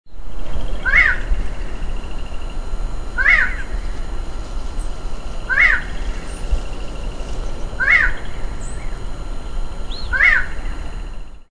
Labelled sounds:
Hooded Tinamou (Nothocercus nigrocapillus)
- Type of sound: song
- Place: Wayqecha, Manu Road, Cusco, Peru
- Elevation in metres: 2800
- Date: 2010-10-29 10:40
- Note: Not seen. Elaenia in BG probably Sierran. Mic/line/digital? noise